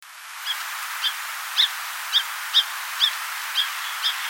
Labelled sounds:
Song Sparrow (Melospiza melodia)
- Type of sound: call
- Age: adult
- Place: Willamette Bluff, North Portland, Multnomah County, Oregon, United States
- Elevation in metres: 50
- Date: 2019-01-28 12:20